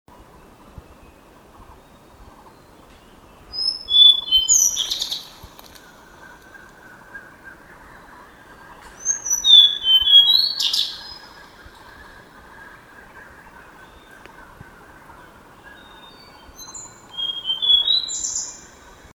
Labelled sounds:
Large Blue Flycatcher (Cyornis magnirostris)
- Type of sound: song
- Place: Khellong Bamboo Site, Eaglenest, Arunachal Pradesh, India
- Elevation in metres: 1000
- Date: 2017-05-06 12:00